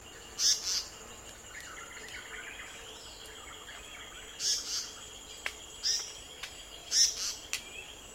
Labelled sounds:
Red-bellied Paradise Flycatcher (Terpsiphone rufiventer)
- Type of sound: call
- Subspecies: nigriceps
- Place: Cosrou, Dabou, Lagunes, Ivory Coast
- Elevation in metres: 80
- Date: 2015-12-11 16:00